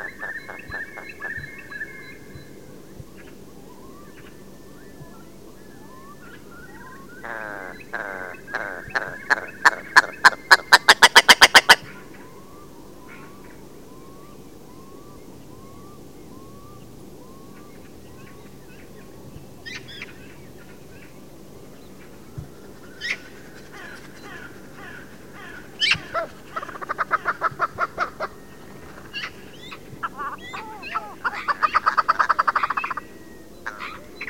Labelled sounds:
Willow Ptarmigan (Lagopus lagopus)
- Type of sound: song